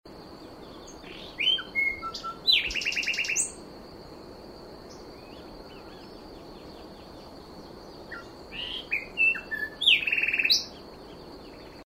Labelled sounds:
Sinaloa Wren (Thryophilus sinaloa)
- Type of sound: song
- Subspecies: sinaloa
- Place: Barranca de Huentitán, Guadalajara, Jalisco, Mexico
- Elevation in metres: 1400
- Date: 2015-08-04 11:00